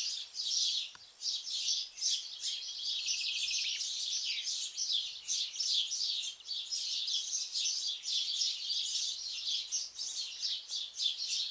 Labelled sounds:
House Sparrow (Passer domesticus)